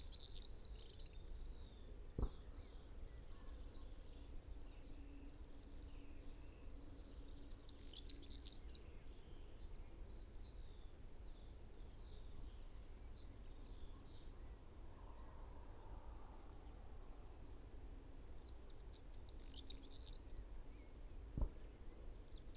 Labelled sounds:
Corn Bunting (Emberiza calandra)
- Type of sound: song